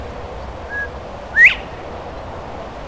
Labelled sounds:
Northern Bobwhite (Colinus virginianus)
- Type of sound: song
- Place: Michigan, Monroe County, United States
- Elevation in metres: 185
- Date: 2007-06-05